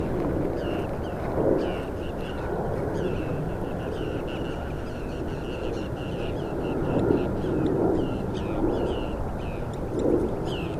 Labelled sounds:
Forster's Tern (Sterna forsteri)
- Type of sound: call, flight call
- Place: Jamaica Bay Wildlife Refuge, Queens, New York, United States
- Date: 2012-04-15 17:10
- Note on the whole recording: A dozen or two terns flying around lake